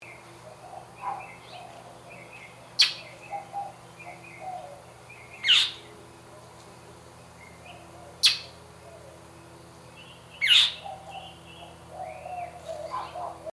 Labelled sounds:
Northern Mockingbird (Mimus polyglottos)
- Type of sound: call
- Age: adult
- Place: LCR 2021 Yuma field house, Yuma County, Arizona, United States
- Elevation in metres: 60
- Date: 2023-06-04 08:30
- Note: About 5m away in suburban yard, apparently near dependent young